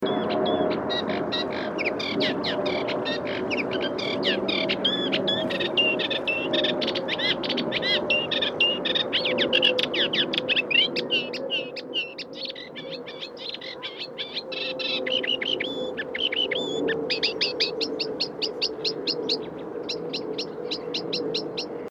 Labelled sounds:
Eurasian Reed Warbler (Acrocephalus scirpaceus)
- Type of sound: song
- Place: London Borough of Hackney (near London), Greater London, England, United Kingdom
- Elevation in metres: 30
- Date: 2016-04-30 15:30